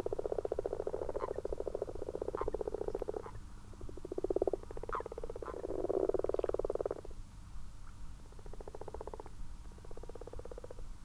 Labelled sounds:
Common Frog (Rana temporaria)
- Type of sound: advertisement call